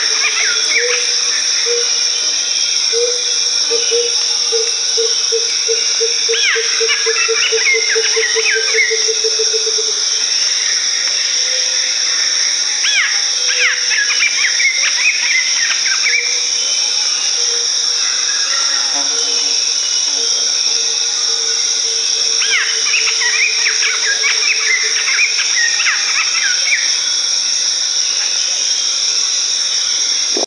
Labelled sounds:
Sjöstedt's Greenbul (Baeopogon clamans)
- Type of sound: song